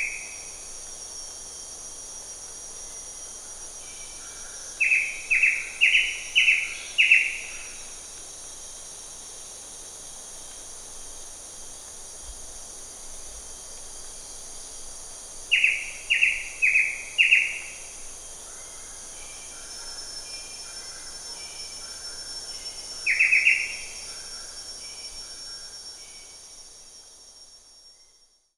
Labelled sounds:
Greater Racket-tailed Drongo (Dicrurus paradiseus)
- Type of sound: song